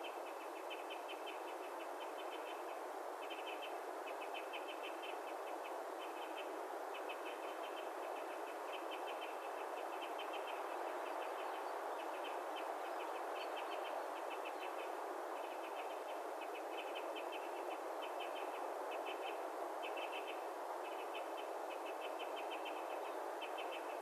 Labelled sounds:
Red Crossbill (Loxia curvirostra)
- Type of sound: call